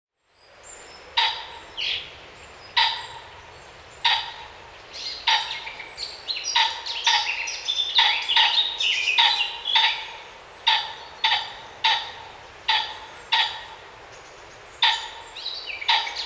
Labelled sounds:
Common Pheasant (Phasianus colchicus)
- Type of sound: call
- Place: Braintree District (near Earls Colne), Essex, England, United Kingdom
- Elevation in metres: 70
- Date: 2014-06-26 06:30